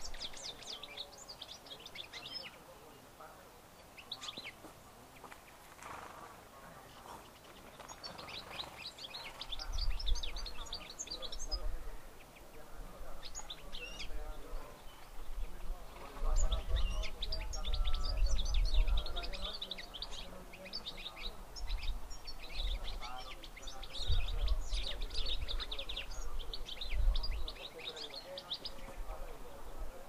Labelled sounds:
European Goldfinch (Carduelis carduelis)